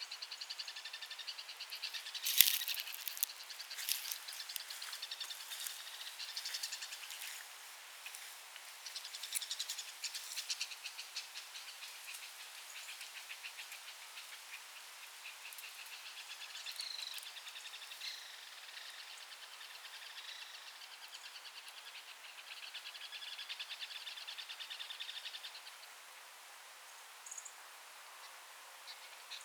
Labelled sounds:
Belted Kingfisher (Megaceryle alcyon)